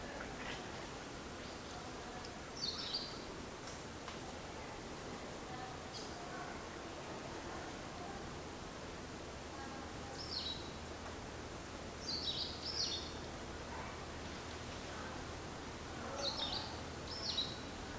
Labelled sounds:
Lesser Greenlet (Pachysylvia decurtata)
- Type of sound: call
- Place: Tikal, Peten, Guatemala
- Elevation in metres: 300
- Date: 2016-12-18 13:30